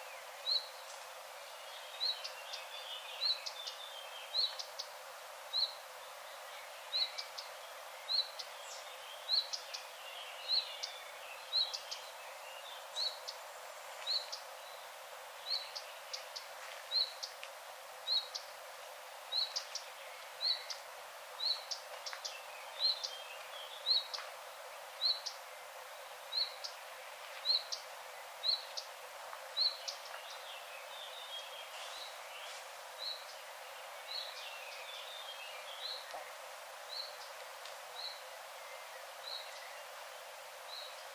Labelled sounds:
Common Redstart (Phoenicurus phoenicurus)
- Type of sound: call